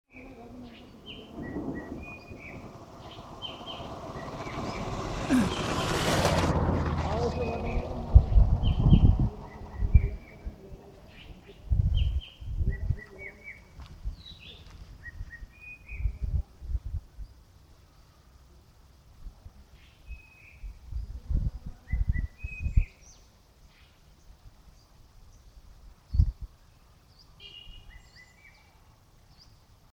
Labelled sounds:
White-bellied Drongo (Dicrurus caerulescens)
- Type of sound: call
- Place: Thakurdwara, Bardiya, Nepal
- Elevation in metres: 180
- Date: 2017-01-11 13:25